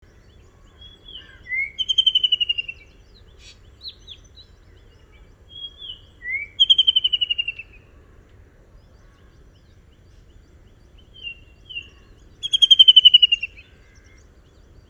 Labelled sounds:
White-throated Kingfisher (Halcyon smyrnensis)
- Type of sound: call
- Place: Odxel, Goa, India
- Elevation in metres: 20
- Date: 2008-10-03 06:30